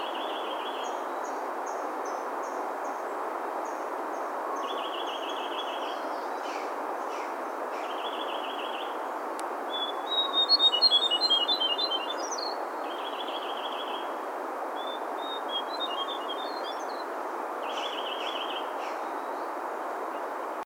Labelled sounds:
Rusty-bellied Shortwing (Brachypteryx hyperythra)
- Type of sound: song